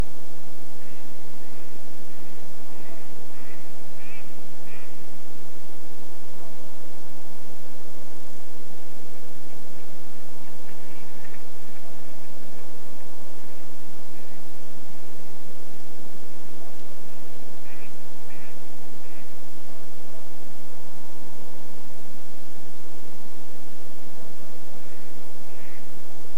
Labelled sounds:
Mallard (Anas platyrhynchos)
- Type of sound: nocturnal flight call
- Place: Beaumont-lès-Valence, Drôme, Auvergne-Rhône-Alpes, France
- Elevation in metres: 150
- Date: 2020-04-07 01:36